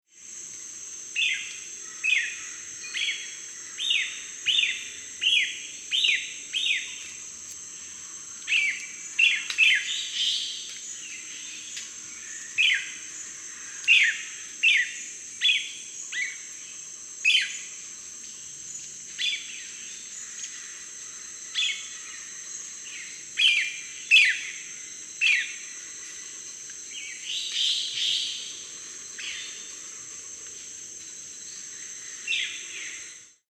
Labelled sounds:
Scarlet-rumped Cacique (Cacicus microrhynchus)
- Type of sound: call
- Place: La Selva biological station, Heredia, Costa Rica
- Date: 2010-03-14 14:30